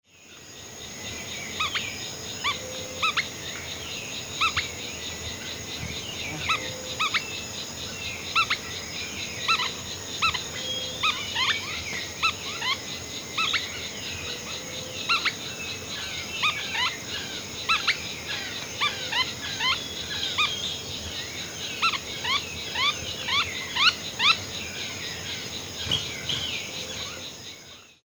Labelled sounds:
Ochre-bellied Flycatcher (Mionectes oleagineus)
- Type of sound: call
- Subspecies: pacificus
- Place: Esmeraldas: Trinidad, Rio Cayapas, Ecuador
- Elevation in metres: 40
- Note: Moore et al. 2013: Bird Sounds of Ecuador DVD Male at lek